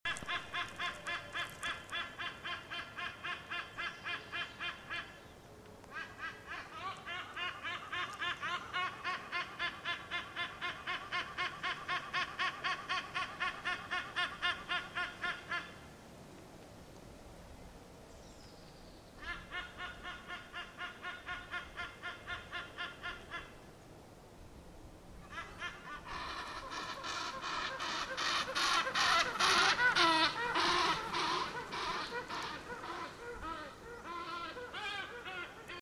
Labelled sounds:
Silvery-cheeked Hornbill (Bycanistes brevis)
- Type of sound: Song
- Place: Jamhuri Showgrounds, Nairobi, Kenya
- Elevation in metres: 1780
- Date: 2012-02-19